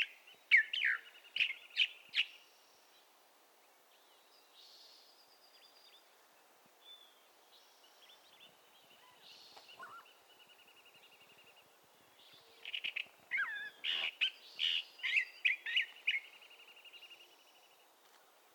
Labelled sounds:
California Thrasher (Toxostoma redivivum)
- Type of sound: song